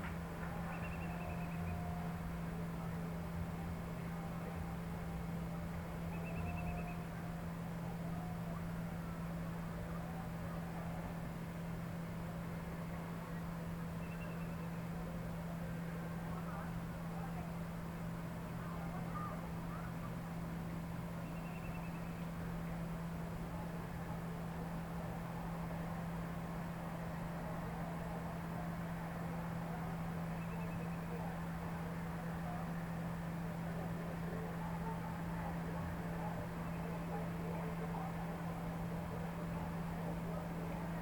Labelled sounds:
Eurasian Whimbrel (Numenius phaeopus)